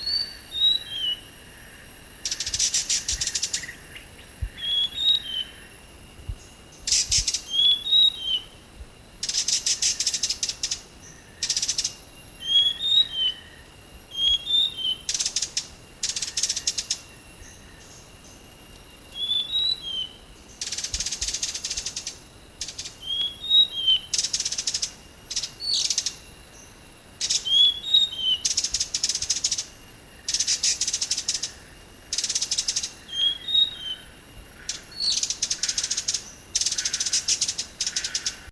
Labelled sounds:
Grey-chested Jungle Flycatcher (Cyornis umbratilis)
- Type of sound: song